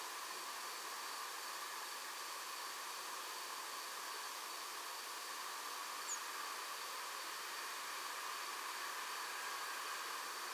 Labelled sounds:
Cirl Bunting (Emberiza cirlus)
- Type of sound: nocturnal flight call
- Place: Premià de Mar, Spain
- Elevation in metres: 0
- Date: 2022-10-09 06:00